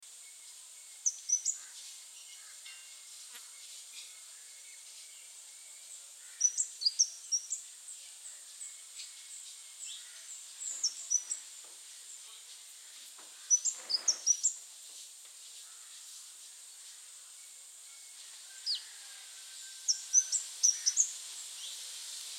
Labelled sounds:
Pemba Sunbird (Cinnyris pembae)
- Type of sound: song
- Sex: male
- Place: Wete, North Pemba Region, Tanzania
- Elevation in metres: 10
- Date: 2017-10-21 07:45